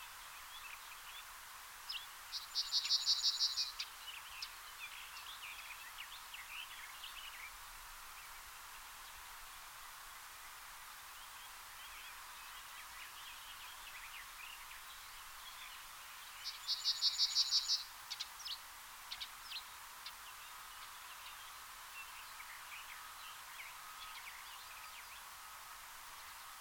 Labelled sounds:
Yellowhammer (Emberiza citrinella)
- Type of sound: song